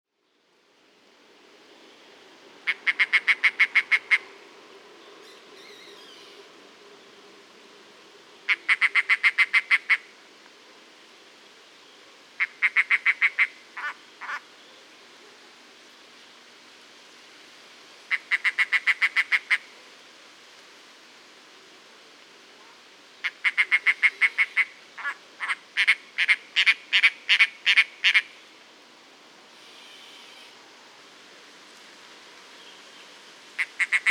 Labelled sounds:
Broad-billed Roller (Eurystomus glaucurus)
- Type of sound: call
- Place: Toamasina Province; Andasibe-Mantadia National Park, Mantadia, Madagascar
- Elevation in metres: 950
- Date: 2015-10-26 16:51